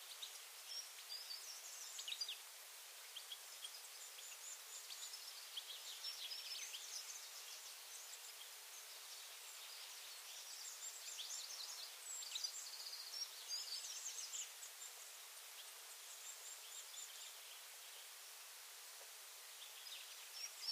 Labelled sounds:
European Goldfinch (Carduelis carduelis)